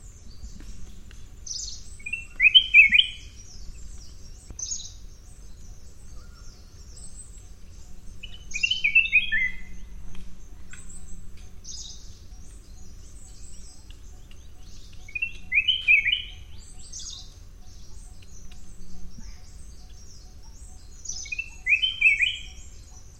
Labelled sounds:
Flame-throated Bulbul (Rubigula gularis)
- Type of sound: call
- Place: Khotigao, Goa, India
- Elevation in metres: 110
- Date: 2009-02-26 08:15